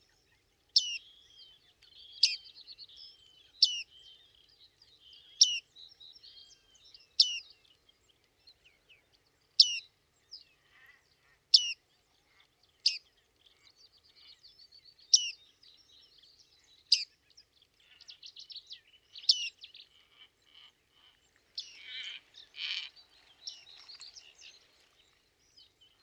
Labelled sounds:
Bearded Reedling (Panurus biarmicus)